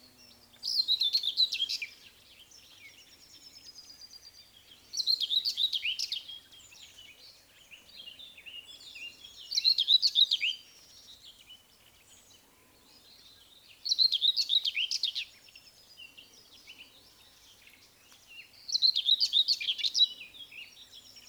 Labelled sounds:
Common Whitethroat (Curruca communis)
- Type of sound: song